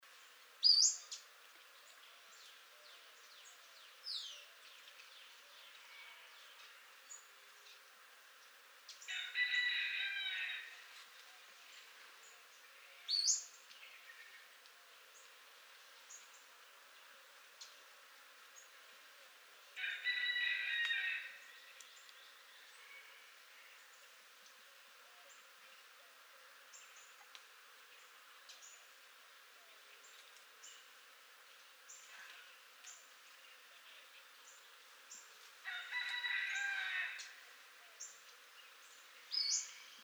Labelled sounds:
Pacific-slope Flycatcher (Empidonax difficilis)
- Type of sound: call
- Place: Arroyo La Aduana, Álamos, Sonora, Mexico
- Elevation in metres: 500
- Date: 2016-03-25 07:11
- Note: wintering (or migrating) bird